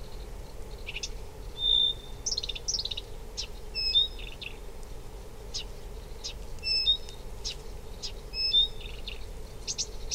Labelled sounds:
Blyth's Reed Warbler (Acrocephalus dumetorum)